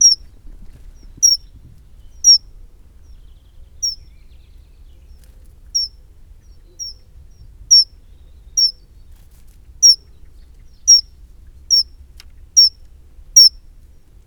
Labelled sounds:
Dunnock (Prunella modularis)
- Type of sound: call
- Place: Ryedale District (near Helperthorpe), North Yorkshire, England, United Kingdom
- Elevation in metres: 80
- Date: 2013-03-05 07:15